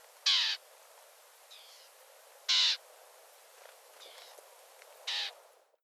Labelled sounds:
Dartford Warbler (Curruca undata)
- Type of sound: call
- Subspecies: undata
- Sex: female
- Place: Carloforte, Provincia di Carbonia-Iglesias, Sardegna, Italy
- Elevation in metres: 10
- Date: 2017-05-10 08:00
- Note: Mediterranean scrubland/garrigue vegetation on stony slope